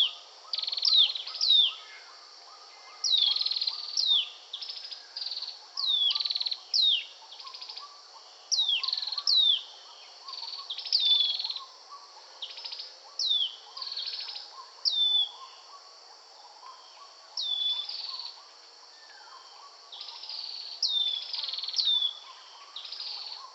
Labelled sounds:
Dark-necked Tailorbird (Orthotomus atrogularis)
- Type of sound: song